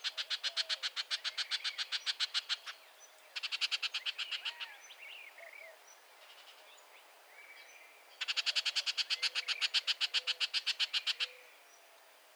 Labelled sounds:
Bullock's Oriole (Icterus bullockii)